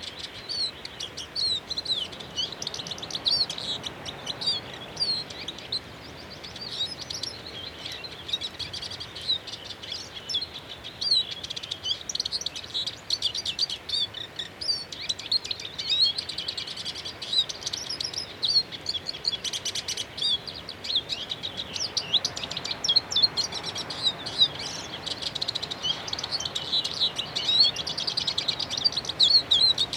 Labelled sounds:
Eurasian Siskin (Spinus spinus)
- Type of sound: song